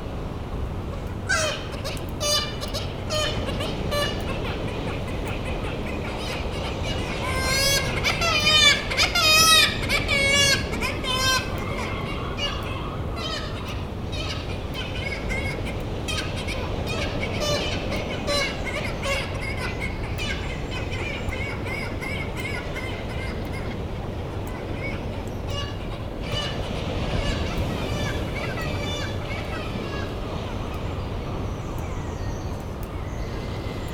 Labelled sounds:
Black-legged Kittiwake (Rissa tridactyla)